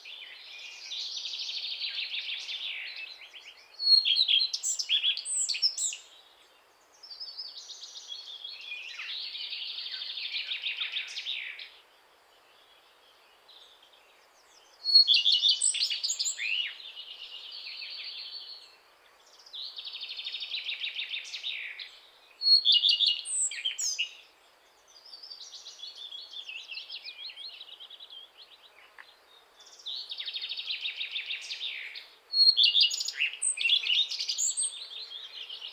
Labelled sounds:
Common Redstart (Phoenicurus phoenicurus)
- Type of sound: song